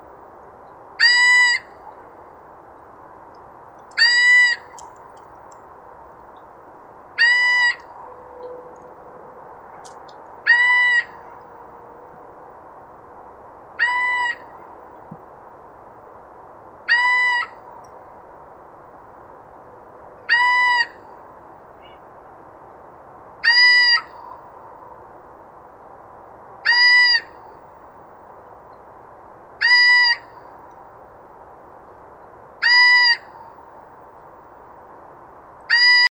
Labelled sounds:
Little Owl (Athene noctua)
- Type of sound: song